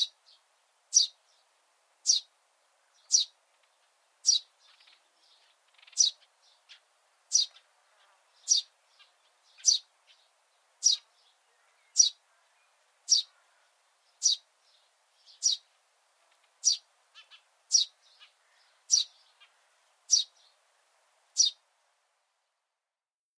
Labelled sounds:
Eurasian Tree Sparrow (Passer montanus)
- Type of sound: begging call